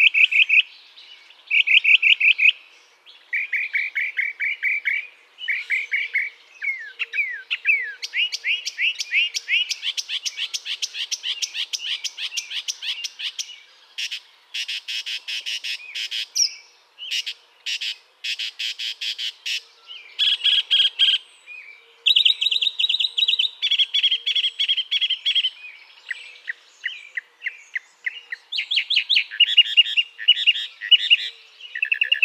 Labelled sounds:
Northern Mockingbird (Mimus polyglottos)
- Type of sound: song